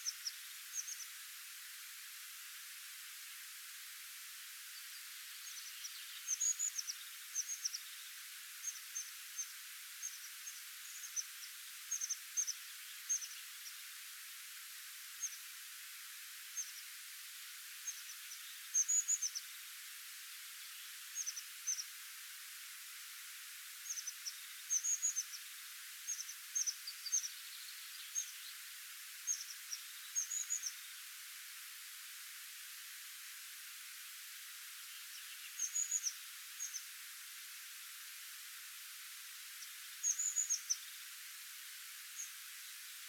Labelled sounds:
European Crested Tit (Lophophanes cristatus)
- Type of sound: song